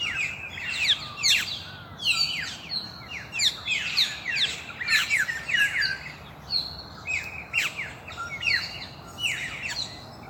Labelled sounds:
Australasian Figbird (Sphecotheres vieilloti)
- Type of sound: song